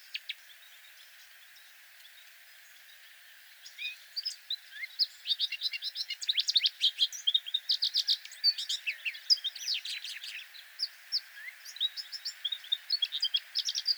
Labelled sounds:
Lawrence's Goldfinch (Spinus lawrencei)